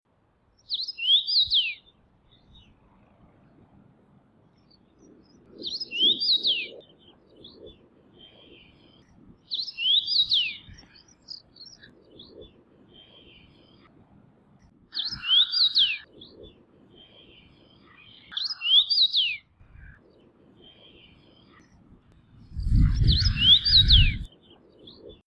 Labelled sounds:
Common Rosefinch (Carpodacus erythrinus)
- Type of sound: song
- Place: Passo Tonale (near Passo del Tonale), Provincia di Brescia, Lombardia, Italy
- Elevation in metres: 1900